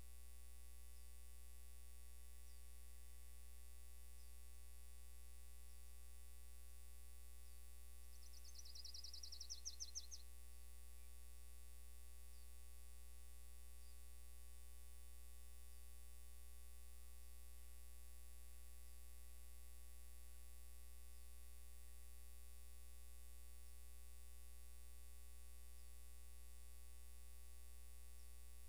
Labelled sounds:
Lucy's Warbler (Leiothlypis luciae)
- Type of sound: song